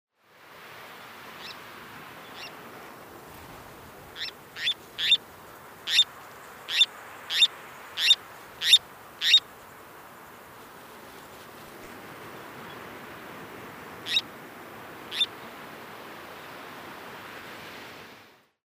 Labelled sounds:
Least Tern (Sternula antillarum)
- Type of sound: alarm call
- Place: Cape Lookout, Carteret County, North Carolina, United States
- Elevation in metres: 0
- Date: 2015-07-07 10:16